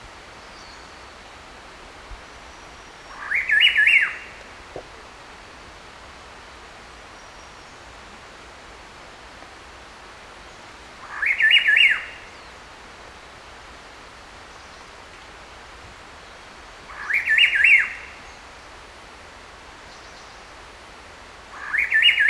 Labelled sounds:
Malayan Laughingthrush (Trochalopteron peninsulae)
- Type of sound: song